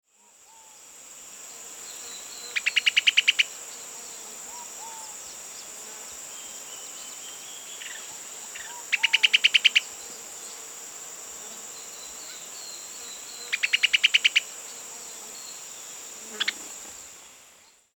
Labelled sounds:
Yellow Tyrannulet (Capsiempis flaveola)
- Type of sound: call
- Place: Régina, crique Couchipouri, French Guiana
- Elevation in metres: 10
- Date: 2010-09-07